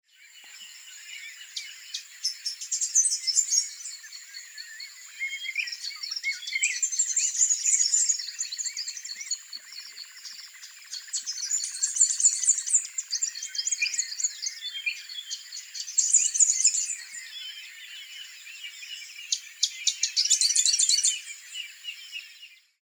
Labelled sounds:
Red-chested Sunbird (Cinnyris erythrocercus)
- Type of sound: song
- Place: Queen Elizabeth National Park, Bushenyi, Western Region, Uganda
- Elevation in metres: 950
- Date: 2015-03-04 05:40
- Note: Habitat: garden, shrubland